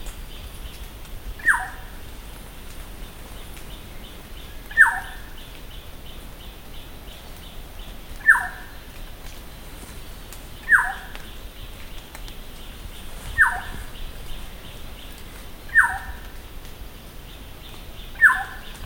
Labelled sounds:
Mountain Oriole (Oriolus percivali)
- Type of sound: masl approx call
- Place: Castle Lodge Mount Kenya, Kenya
- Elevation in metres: 2100
- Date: 2023-04-03 10:30